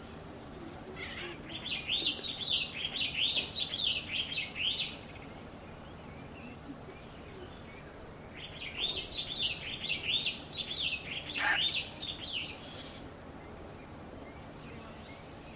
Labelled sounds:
Superb Starling (Lamprotornis superbus)
- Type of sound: song
- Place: Ol Pajeta Conservancy, Laikipia, Kenya
- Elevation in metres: 1800
- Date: 2015-05-02 15:00